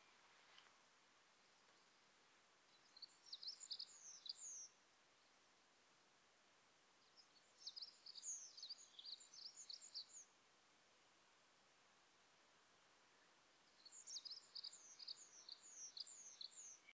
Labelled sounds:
Olive-backed Pipit (Anthus hodgsoni)
- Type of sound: song